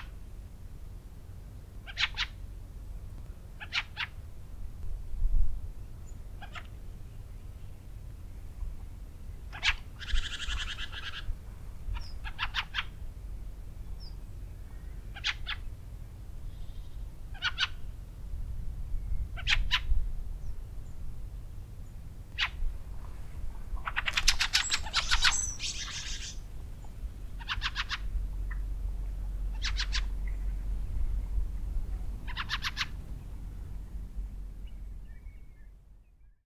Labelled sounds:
Fieldfare (Turdus pilaris)